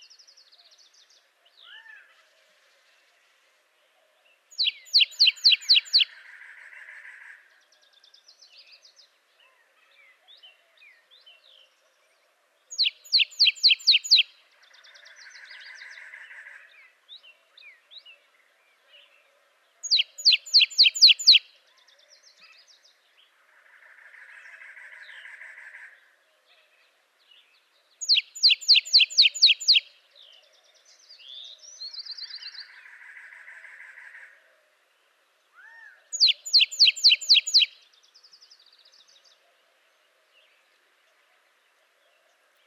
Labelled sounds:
Canyon Towhee (Melozone fusca)
- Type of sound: song